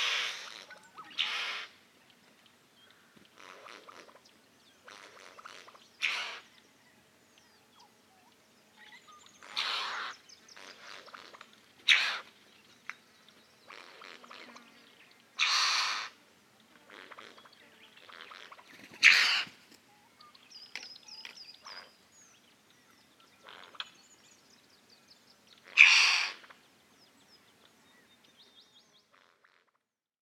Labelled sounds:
Spotted Bowerbird (Chlamydera maculata)